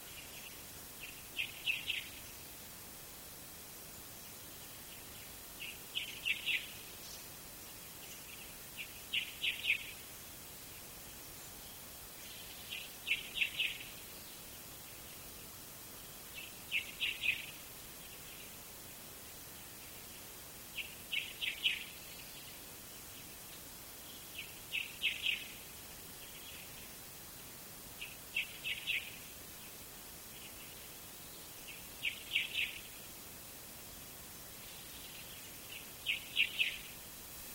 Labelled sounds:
Blyth's Shrike-babbler (Pteruthius aeralatus)
- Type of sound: song
- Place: Mount Kerinci, West Sumatra, Sumatra, Indonesia
- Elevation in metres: 2100
- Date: 2015-02-24 08:30